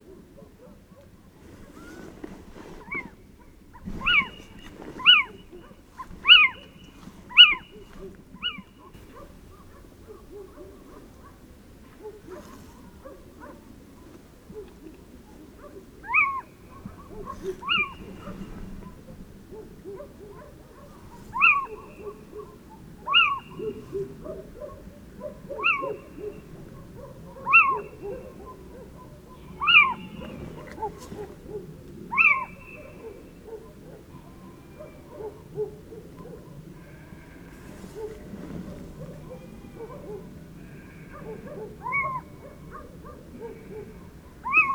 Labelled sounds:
Little Owl (Athene noctua)
- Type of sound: call
- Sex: female
- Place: Manciano, Grosseto, Italy
- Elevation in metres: 500
- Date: 2009-12-09 20:30